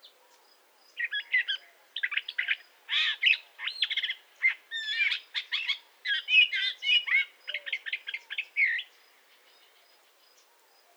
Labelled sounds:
Crissal Thrasher (Toxostoma crissale)
- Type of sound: song